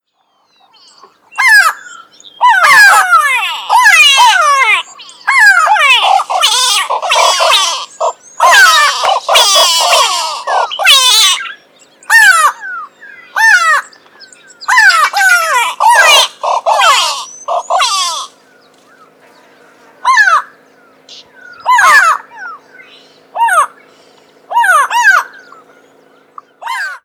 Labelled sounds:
Grey Go-away-bird (Crinifer concolor)
- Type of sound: call
- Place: Koster, Bojanala, North West, South Africa
- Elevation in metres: 1400
- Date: 2019-04-24 09:00
- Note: Flock of birds calling to each other while perched in tall tree